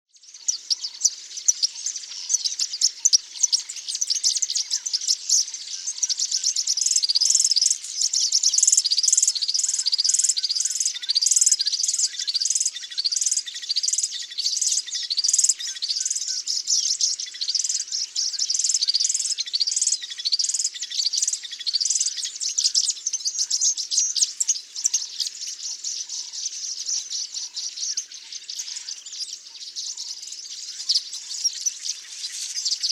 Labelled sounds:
Southern Red Bishop (Euplectes orix)
- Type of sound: call
- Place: Elandsbaai area, Western Cape, South Africa
- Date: 2017-09-24 10:00